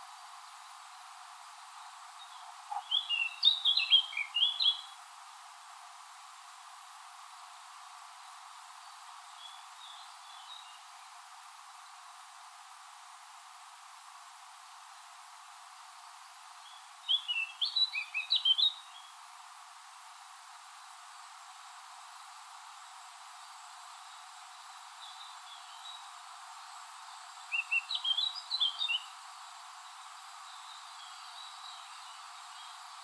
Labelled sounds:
Eurasian Blackcap (Sylvia atricapilla)
- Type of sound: song